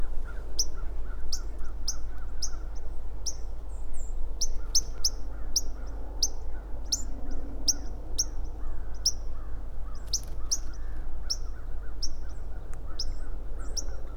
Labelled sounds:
White-crowned Sparrow (Zonotrichia leucophrys)
- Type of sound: alarm call
- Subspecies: leucophrys
- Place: 4 (near Plain Dealing), Bossier Parish, Louisiana, United States
- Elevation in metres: 80
- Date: 2014-01-26 07:15
- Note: Somewhat softer than WTSP